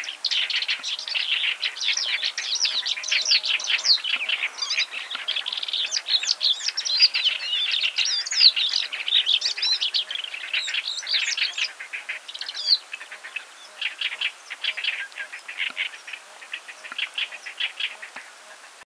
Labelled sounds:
Paddyfield Warbler (Acrocephalus agricola)
- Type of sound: song